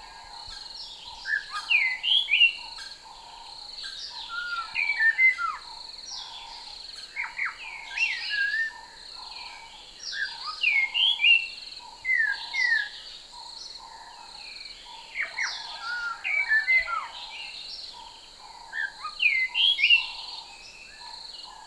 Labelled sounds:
Rufous-tailed Palm Thrush (Cichladusa ruficauda)
- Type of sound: song